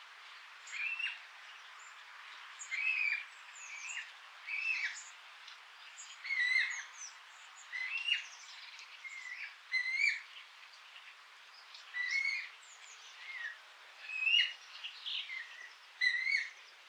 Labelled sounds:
Eurasian Coot (Fulica atra)
- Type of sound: call